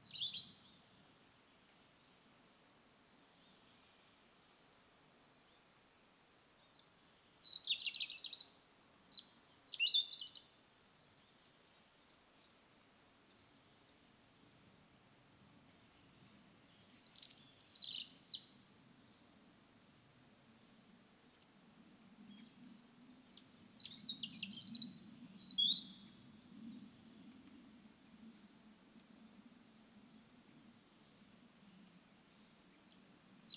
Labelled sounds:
European Robin (Erithacus rubecula)
- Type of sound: song